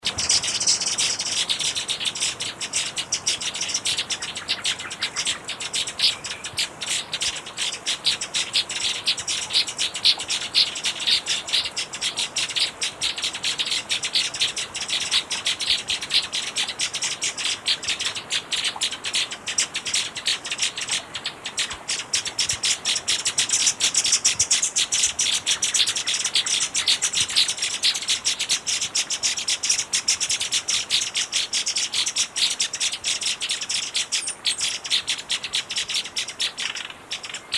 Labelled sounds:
Rufous Wren (Cinnycerthia unirufa)
- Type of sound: alarm call
- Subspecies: unibrunnea
- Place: Zamora-Chinchipe: camp on Ventanilla-Christopher Parson trail, Reserva Tapichalaca, Ecuador
- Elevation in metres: 2650
- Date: 2005-09-02 10:00